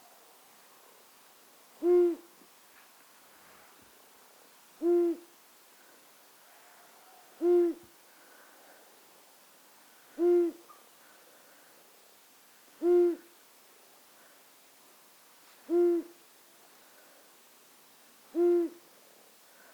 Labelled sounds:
Long-eared Owl (Asio otus)
- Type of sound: song